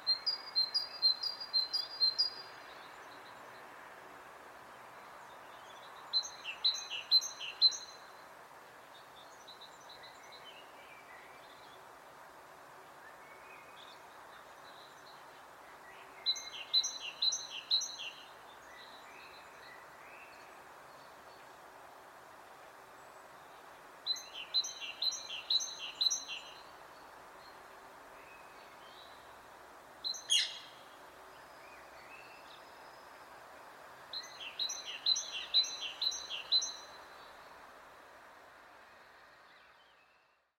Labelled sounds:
Great Tit (Parus major)
- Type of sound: song